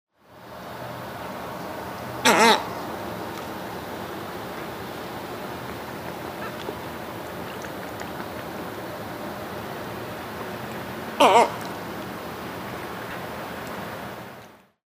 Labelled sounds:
Reddish Egret (Egretta rufescens)
- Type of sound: call
- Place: South Padre Is, Birding and Nature Center, Cameron County, Texas, United States
- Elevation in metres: 0
- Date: 2017-12-14 15:56
- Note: hunting